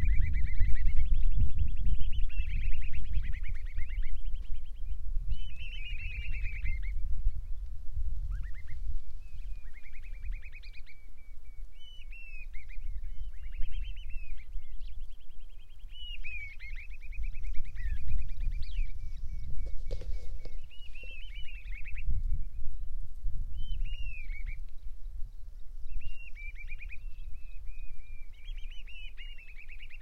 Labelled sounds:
Afghan Babbler (Argya huttoni)
- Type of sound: call, song
- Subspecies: salvadorii
- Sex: female, male
- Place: Khuzestan Province, Iran
- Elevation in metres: 80
- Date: 2019-04-23 10:47
- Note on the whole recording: Recording not modified. (Probable) family group of five feeding and extensively vocalizing in small ankle-high bushes in dry plain surrounding Chogha Zanbil ziggurat archaeological site. I am not certain whether the flock also held juveniles but given the group size and time of year this is likely?